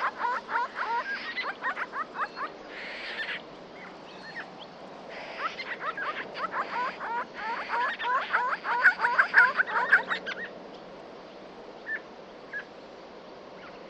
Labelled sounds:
Grey-crowned Babbler (Pomatostomus temporalis)
- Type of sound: song